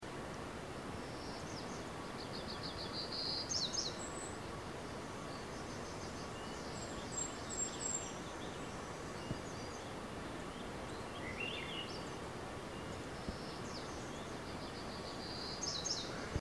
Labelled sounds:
Townsend's Warbler (Setophaga townsendi)
- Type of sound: song
- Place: Alderson Lake, Waterton Lakes National Park, Alberta, Canada
- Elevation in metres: 1900
- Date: 2015-07-04 16:00